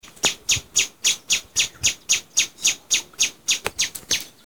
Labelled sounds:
Black-backed Puffback (Dryoscopus cubla)
- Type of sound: song
- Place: Addo Elephant National Park, Western District, Eastern Cape, South Africa
- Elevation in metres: 220
- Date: 2014-07-26 07:00